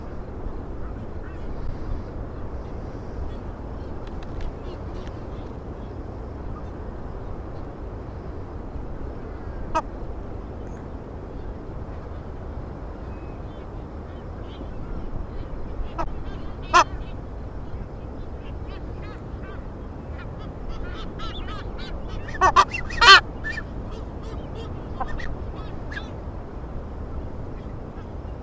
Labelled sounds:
Masked Booby (Sula dactylatra)
- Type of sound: call
- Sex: female, male
- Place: Tromelin Island, France
- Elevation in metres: 10
- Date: 2013-04-21 11:00
- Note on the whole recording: Calls of adult male (high pitched whistle) and female (lower pitched honking) from the nest